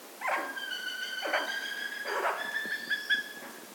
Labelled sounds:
Crowned Eagle (Stephanoaetus coronatus)
- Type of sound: call
- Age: juvenile
- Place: Dibililo camp, daily trips from camp, Mafwemiro forest, Mpwapwa, Dodoma Region, Tanzania
- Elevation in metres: 1900
- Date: 2019-06-03 16:45
- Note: A squirrel (swynnerton's bush squirrel acccording to Squirrels of the world) also heard